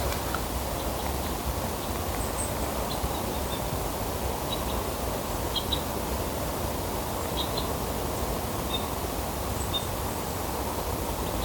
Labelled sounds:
Two-barred Crossbill (Loxia leucoptera)
- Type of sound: call
- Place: Gothenburg, Mölndal Municipality, Västra Götalands län, Sweden
- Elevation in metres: 90
- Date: 2019-10-06 08:53
- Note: noise reduced 12 dB with audacity recorded with my fairphone